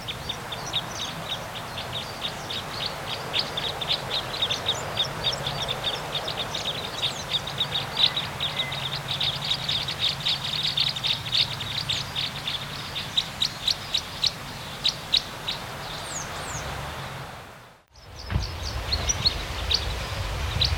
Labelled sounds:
Red Crossbill (Loxia curvirostra)